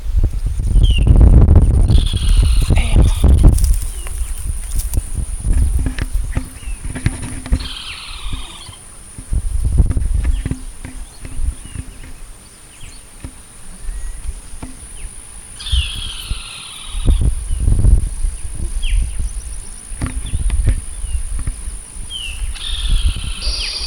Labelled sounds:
Rufous-faced Crake (Laterallus xenopterus)
- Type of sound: alarm call
- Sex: male
- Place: Ribeirão Cristal, Cristalina-Goiás, Brazil
- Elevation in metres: 900
- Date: 2018-01-20 05:30
- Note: Indivíduo isolado dentro de um fragmento cercado por todos os lados de monocultura de soja - com nascente e palmeirais tipo buriti ( Mauritia flexuosa) Curioso que há 15 anos fazemos chamada dessa espécie pelo playback e sempre sem sucesso. Quando menos esperávamos, eis que o bicho aparece das cinzas